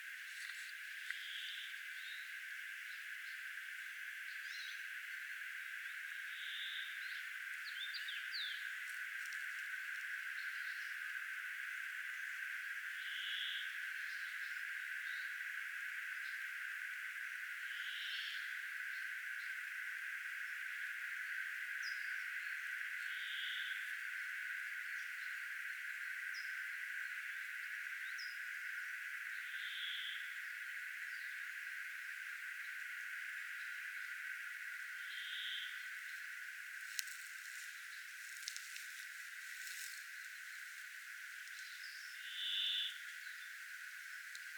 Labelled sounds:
Brambling (Fringilla montifringilla)
- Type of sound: call
- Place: Rechka Mishiha village at Baikal Ringing Station, Tankhoy, Irkutsk, Russian Federation
- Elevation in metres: 461
- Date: 2018-05-27 11:07